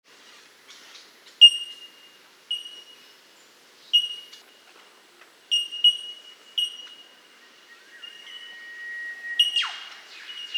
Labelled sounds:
Bell Miner (Manorina melanophrys)
- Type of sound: call
- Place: Lamington NP, Australia
- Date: 2011-12-28 11:16